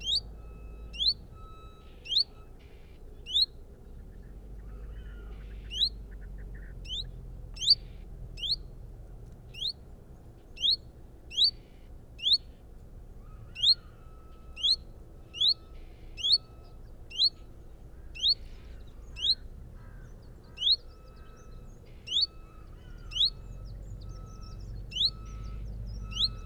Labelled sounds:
Common Chiffchaff (Phylloscopus collybita)
- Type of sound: call